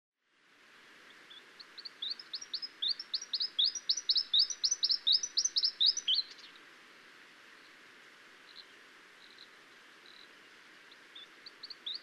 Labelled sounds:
Victorin's Warbler (Cryptillas victorini)
- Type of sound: song
- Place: Bain's Kloof, Wellington, Western Cape, South Africa
- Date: 2017-09-17 14:00